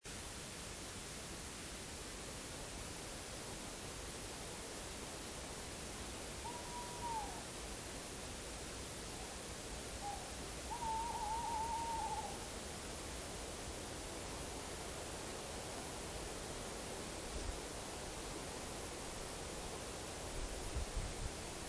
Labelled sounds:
Tawny Owl (Strix aluco)
- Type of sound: duet
- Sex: female, male
- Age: adult
- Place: Blebocraigs, Fife, Scotland, United Kingdom
- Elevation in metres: 130
- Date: 2022-03-18 01:57
- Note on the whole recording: Recorded with an AudioMoth